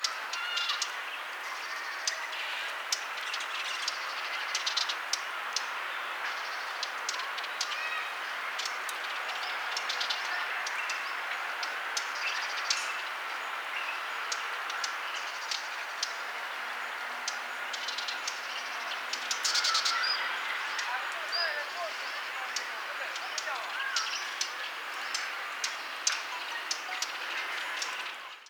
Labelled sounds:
Lesser Whitethroat (Curruca curruca)
- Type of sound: call
- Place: Mellat Park, Minab, Hormozgan Province, Iran
- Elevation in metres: 40
- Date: 2019-12-02 16:30